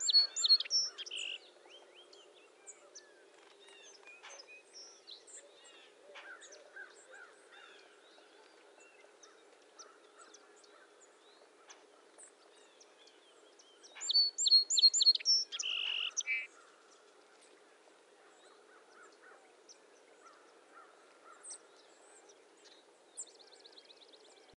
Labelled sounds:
Song Sparrow (Melospiza melodia)
- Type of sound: song